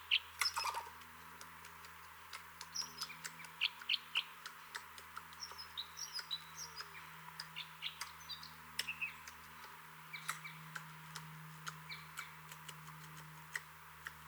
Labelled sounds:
Red Crossbill (Loxia curvirostra)